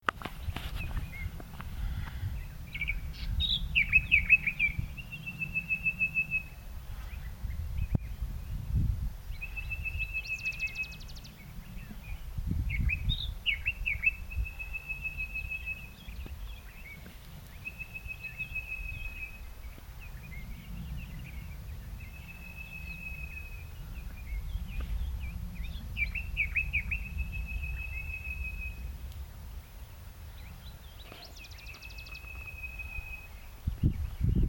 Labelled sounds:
Orange-breasted Bushshrike (Chlorophoneus sulfureopectus)
- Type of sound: song
- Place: Roodeplaatdam NR, Pretoria, Gauteng, South Africa
- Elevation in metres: 1300
- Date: 2018-11-22 10:00